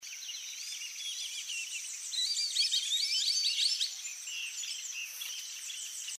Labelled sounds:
Black-bellied Whistling Duck (Dendrocygna autumnalis)
- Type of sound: song
- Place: Parque deportivo, Ibague, Tolima, Colombia
- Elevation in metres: 1100
- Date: 2013-09-02 10:43